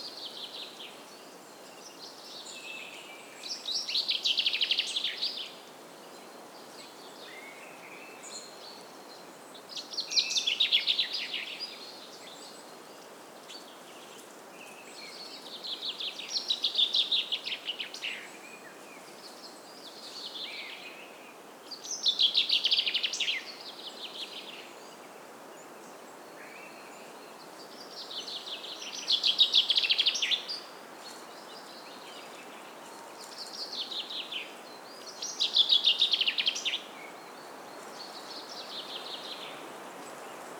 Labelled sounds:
Common Chaffinch (Fringilla coelebs)
- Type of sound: song